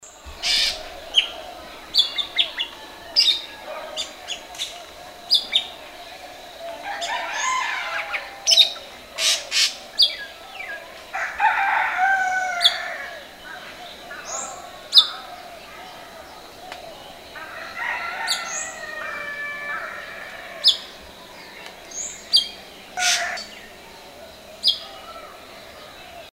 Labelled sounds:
Golden-fronted Leafbird (Chloropsis aurifrons)
- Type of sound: call
- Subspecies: aurifrons
- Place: Wildgrass Lodge, Golaghat, Assam, India
- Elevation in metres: 90
- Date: 2012-11-25 11:30
- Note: Domestic chicken in the background from the village